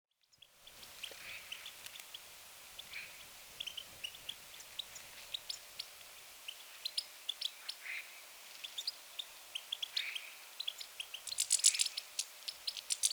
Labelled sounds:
European Goldfinch (Carduelis carduelis)
- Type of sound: call
- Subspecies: paropanisi
- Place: Between Observatory and Kosmostansia, Ile-Alatau NP, Almaty, Kazakhstan
- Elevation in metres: 2700
- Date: 2013-07-16 05:00
- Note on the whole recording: Calls during foraging of a flock (10 birds)